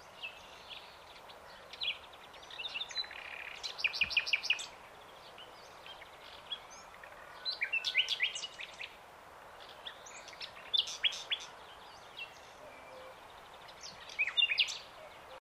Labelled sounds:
Common Nightingale (Luscinia megarhynchos)
- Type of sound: song